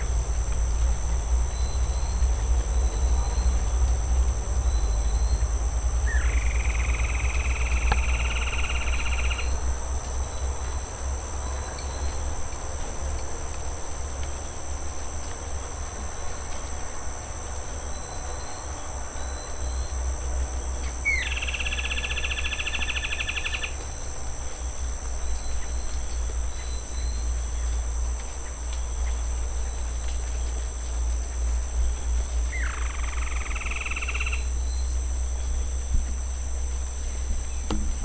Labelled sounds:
Black-crested Antshrike (Sakesphorus canadensis)
- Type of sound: call